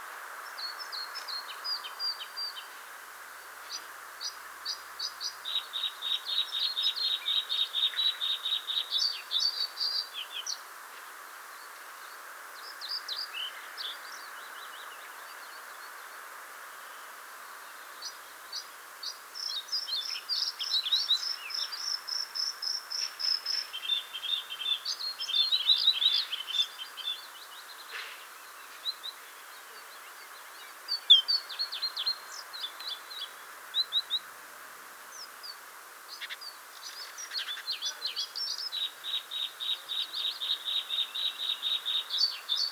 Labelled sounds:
Bluethroat (Luscinia svecica)
- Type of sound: song